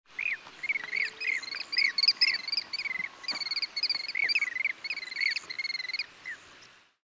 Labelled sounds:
Blue-cheeked Bee-eater (Merops persicus)
- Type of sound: interaction calls
- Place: Bilen Lodge area, Ethiopia
- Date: 2015-12-06 16:00